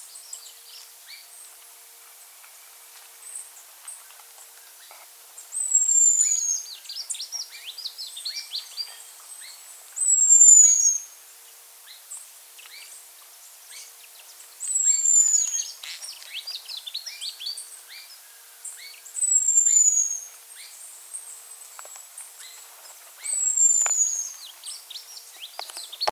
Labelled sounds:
Buff-breasted Mountain Tanager (Dubusia taeniata)
- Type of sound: song